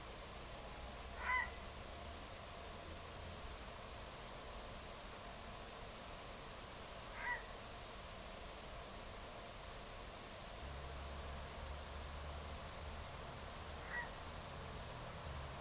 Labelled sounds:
Grey Heron (Ardea cinerea)
- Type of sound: nocturnal flight call
- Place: Arrondissement de Poitiers (near Liniers), Vienne, Nouvelle-Aquitaine, France
- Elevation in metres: 130
- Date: 2022-03-02 02:30